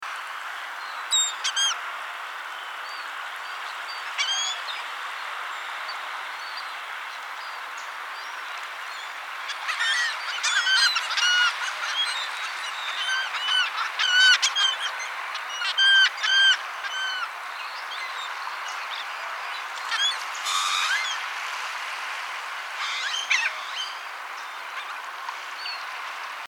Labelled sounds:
Laughing Gull (Leucophaeus atricilla)
- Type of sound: call
- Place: Bahía la Ventosa, Salina Cruz, Oaxaca, Mexico
- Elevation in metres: 10
- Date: 2015-03-23 16:55